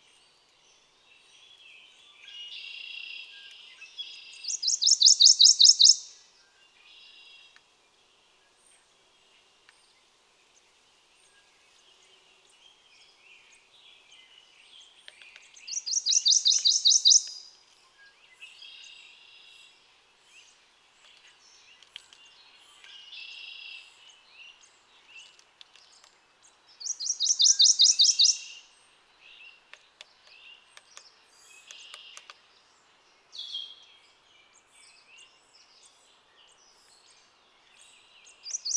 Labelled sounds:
Prothonotary Warbler (Protonotaria citrea)